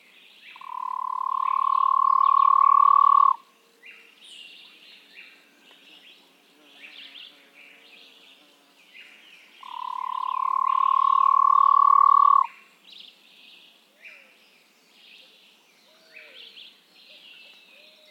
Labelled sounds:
White-breasted Tapaculo (Eleoscytalopus indigoticus)
- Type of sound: song